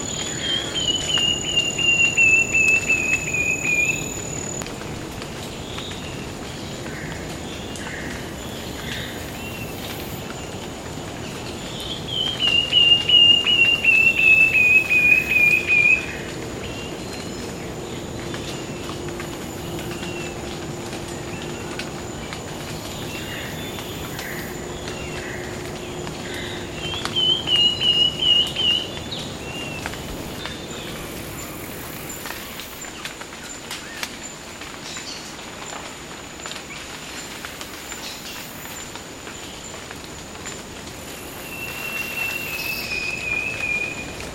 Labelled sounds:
Short-tailed Babbler (Pellorneum malaccense)